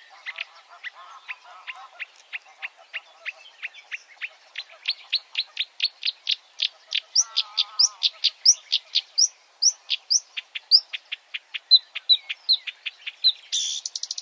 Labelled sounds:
Marsh Warbler (Acrocephalus palustris)
- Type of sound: song